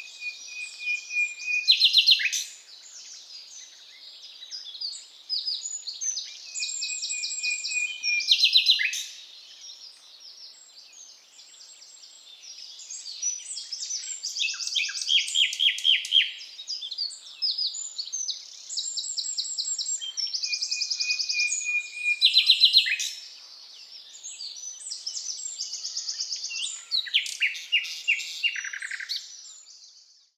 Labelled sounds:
Common Nightingale (Luscinia megarhynchos)
- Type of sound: song